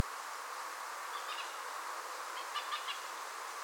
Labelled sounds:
Common Moorhen (Gallinula chloropus)
- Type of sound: flight call
- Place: Maarn, Utrechtse Heuvelrug, Utrecht, Netherlands
- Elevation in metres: 10
- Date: 2018-06-24 23:30
- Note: recorder runs all night to record calls of nocturnal migrants